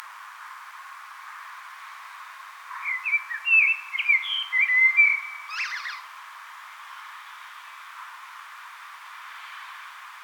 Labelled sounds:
Common Blackbird (Turdus merula)
- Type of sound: song
- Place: Maresme (near El Masnou), Barcelona, Catalunya, Spain
- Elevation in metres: 40
- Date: 2022-02-27 06:19